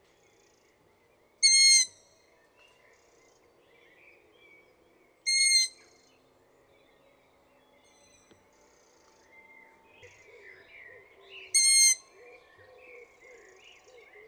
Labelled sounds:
Long-eared Owl (Asio otus)